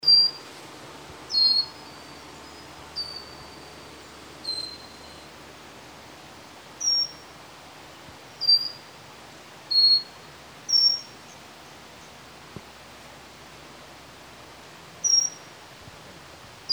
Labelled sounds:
Pygmy Cupwing (Pnoepyga pusilla)
- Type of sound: call, song
- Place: Doi Inthanon, Thailand
- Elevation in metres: 2500
- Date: 2012-11-30 13:00